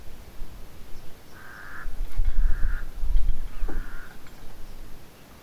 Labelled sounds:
Brown-necked Raven (Corvus ruficollis)
- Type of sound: call
- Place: Hassilabied, Errachidia Province, Drâa-Tafilalet, Morocco
- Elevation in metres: 750
- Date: 2022-04-22 09:00